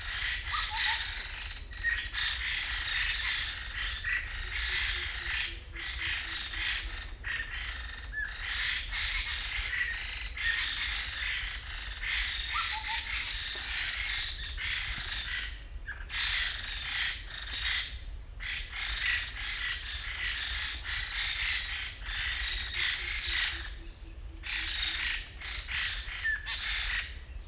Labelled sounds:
Lesser Necklaced Laughingthrush (Garrulax monileger)
- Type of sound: call
- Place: Huai Mae Phriang (near Huai Mae Priang), Kaeng Krachan District, Phetchaburi, Thailand
- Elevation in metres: 240
- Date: 2023-06-29 16:47